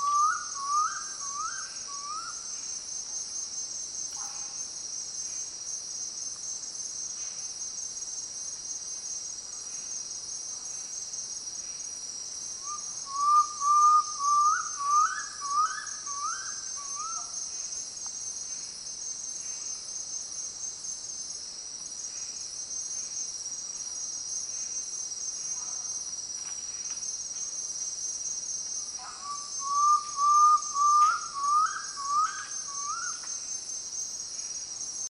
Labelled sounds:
Oriental Bay Owl (Phodilus badius)
- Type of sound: song